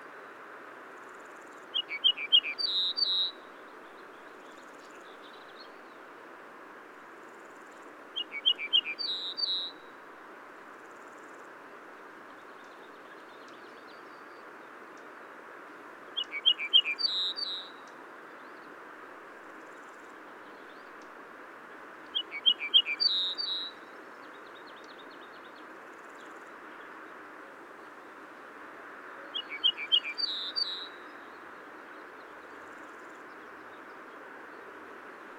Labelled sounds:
Ortolan Bunting (Emberiza hortulana)
- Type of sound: song